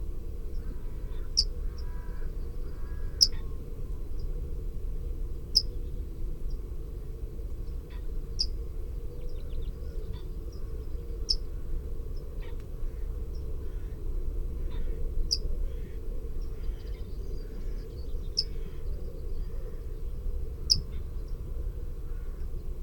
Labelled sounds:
Corn Bunting (Emberiza calandra)
- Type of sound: call